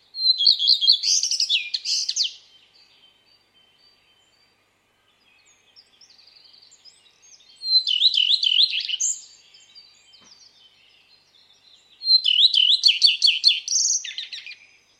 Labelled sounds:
Common Redstart (Phoenicurus phoenicurus)